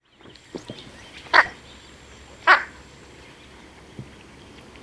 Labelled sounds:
Squacco Heron (Ardeola ralloides)
- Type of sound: flight call
- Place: Vauvert, Gard, Occitanie, France
- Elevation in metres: 0
- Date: 2017-07-22 06:30